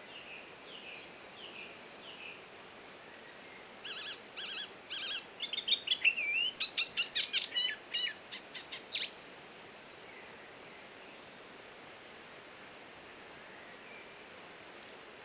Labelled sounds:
Icterine Warbler (Hippolais icterina)
- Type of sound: song